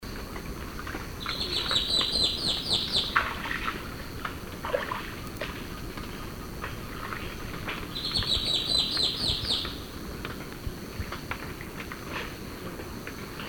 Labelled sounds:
Black-throated Antbird (Myrmophylax atrothorax)
- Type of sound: song
- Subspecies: tenebrosa
- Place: Napo: 1 km S Puerto Napo, Ecuador
- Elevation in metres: 443
- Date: 1990-11-15